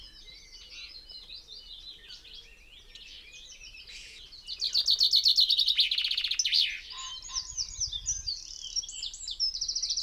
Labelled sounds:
Common Chaffinch (Fringilla coelebs)
- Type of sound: song
- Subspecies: coelebs
- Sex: male
- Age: adult
- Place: Ryedale District, (near West Lutton), North Yorkshire, England, United Kingdom
- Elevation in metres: 100
- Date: 2020-05-04 05:17
- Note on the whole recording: Chaffinch song ... pre-amped mics in a SASS on tripod to Olympus LS 14 ... not filtered ... background noise ... taken from extended recording ... moisture falling from branches